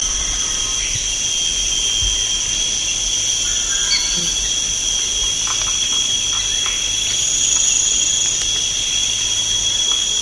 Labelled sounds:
Rufous Piculet (Sasia abnormis)
- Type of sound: call
- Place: Taman Negara National Park, Malaysia
- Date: 1998-05-21
- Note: Previously published on AVoCet as AV5592. Certainty: 100%. ID determined by: not specifically indicated; recordist normally sees birds recorded and indicates if any question; matches XC 22612. GPS: xeno-canto. the single chip call